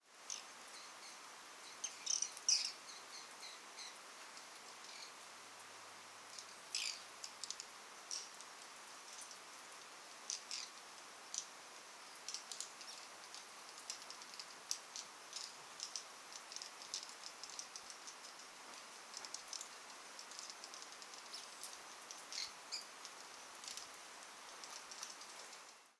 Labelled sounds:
Mascarene Swiftlet (Aerodramus francicus)
- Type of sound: begging call, call, echolocation calls?
- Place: Bébour, Saint-Benoît, France
- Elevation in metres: 1300
- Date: 2017-10-09 09:40